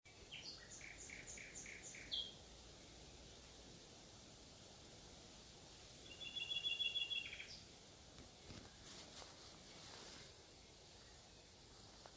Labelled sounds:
Common Nightingale (Luscinia megarhynchos)
- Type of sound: song
- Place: Kvarnbo, Uppsala, Uppsala län, Sweden
- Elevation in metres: 30
- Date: 2021-06-11 18:30